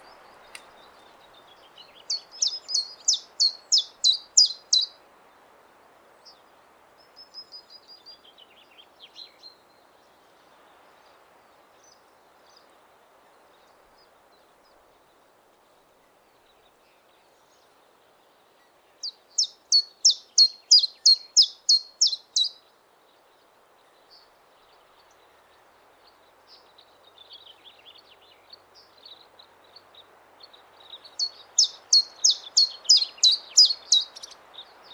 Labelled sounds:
Common Chiffchaff (Phylloscopus collybita)
- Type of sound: song